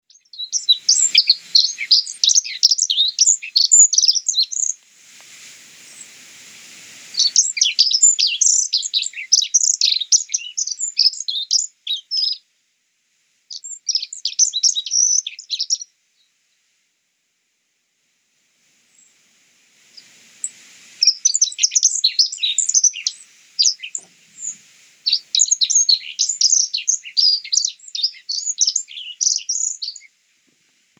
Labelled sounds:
Black-faced Bunting (Emberiza spodocephala)
- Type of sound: song
- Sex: male
- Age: adult
- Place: Fuzhou, Fujian, China
- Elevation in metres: 240
- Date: 2021-12-11 14:00